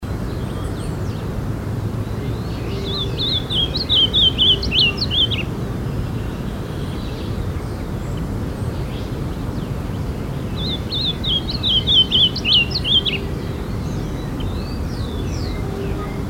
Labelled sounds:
Ultramarine Grosbeak (Cyanoloxia brissonii)
- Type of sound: song
- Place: Salta: Vaqueros at Río Los Yacones, Argentina
- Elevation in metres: 1270
- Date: 2022-12-28 06:52